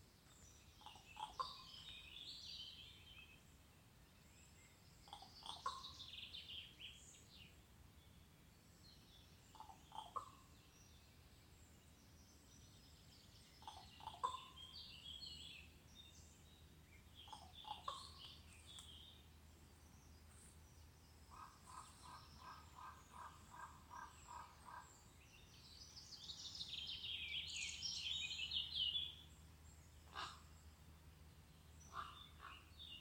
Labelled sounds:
Northern Raven (Corvus corax)
- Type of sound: call